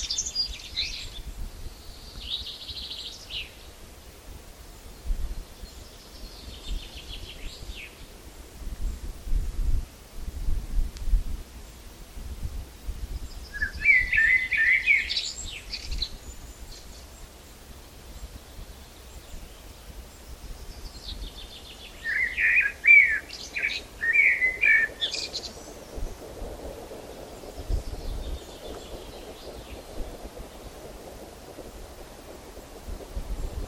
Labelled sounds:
Common Blackbird (Turdus merula)
- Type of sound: song